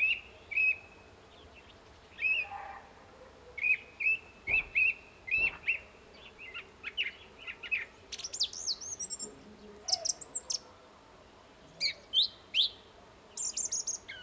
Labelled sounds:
Song Thrush (Turdus philomelos)
- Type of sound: song